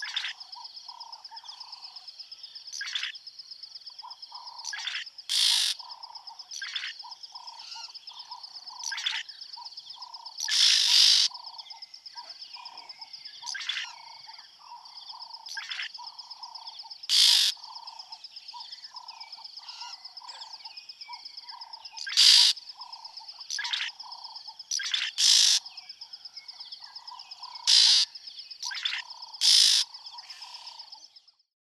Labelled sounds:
Long-tailed Fiscal (Lanius cabanisi)
- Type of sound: song